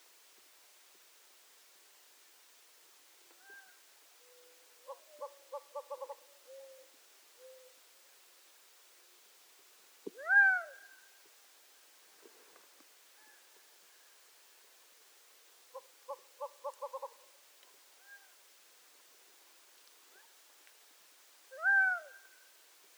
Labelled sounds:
Gambel's Quail (Callipepla gambelii)
- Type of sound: call